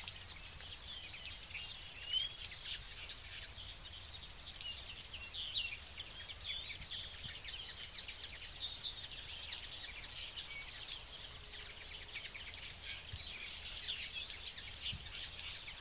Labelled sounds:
Common Linnet (Linaria cannabina)